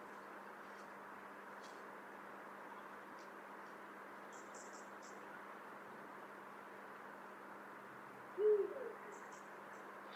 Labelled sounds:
Eurasian Eagle-Owl (Bubo bubo)